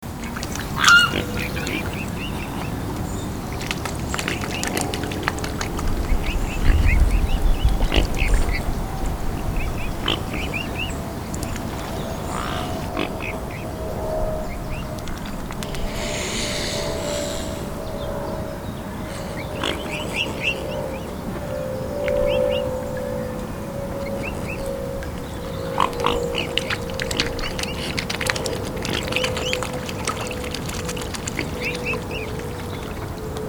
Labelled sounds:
Mute Swan (Cygnus olor)
- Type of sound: call
- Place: Wanstead Park, Greater London, United Kingdom
- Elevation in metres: 10
- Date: 2009-10-24 08:00
- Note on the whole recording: Hissing calls are in reaction to a dog